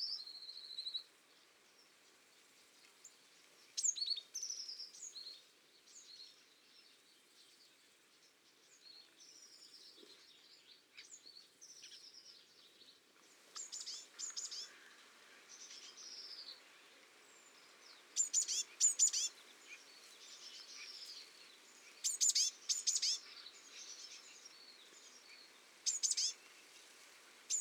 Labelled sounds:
Azure Tit (Cyanistes cyanus)